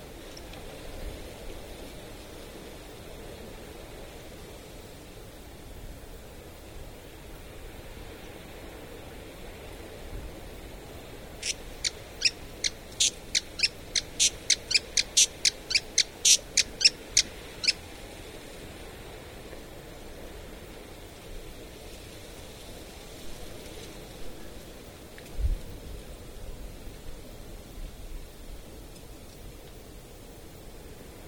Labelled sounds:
Hooded Visorbearer (Augastes lumachella)
- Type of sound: song